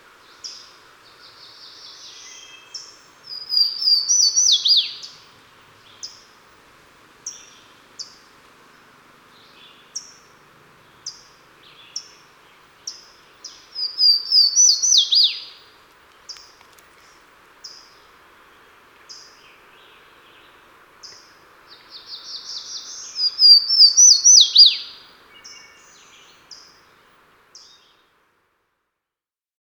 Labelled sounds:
Swainson's Warbler (Limnothlypis swainsonii)
- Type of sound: song